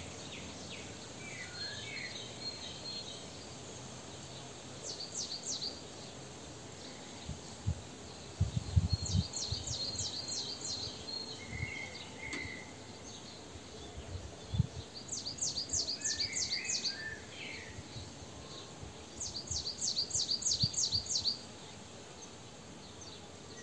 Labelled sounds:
Coal Tit (Periparus ater)
- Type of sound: song